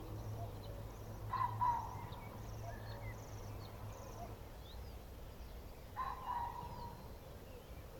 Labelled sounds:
Common Pheasant (Phasianus colchicus)
- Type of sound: call, song
- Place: Peine (near Ilsede), Niedersachsen, Germany
- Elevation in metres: 60
- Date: 2021-05-08 06:58